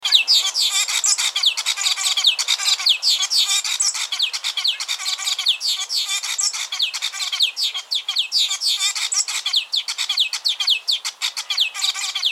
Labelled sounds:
Cape Weaver (Ploceus capensis)
- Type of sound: call, song
- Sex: male
- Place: Ebb & Flo area, Wilderness National Park, South Cape DC, Western Cape, South Africa
- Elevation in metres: 20
- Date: 2019-11-15 16:29
- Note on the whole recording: Male at unfinished nest